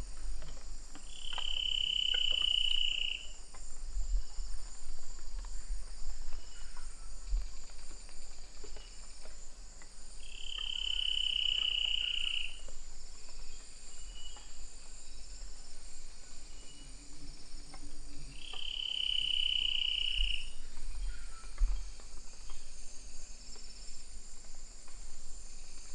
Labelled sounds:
Chestnut-winged Foliage-gleaner (Dendroma erythroptera)
- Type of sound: song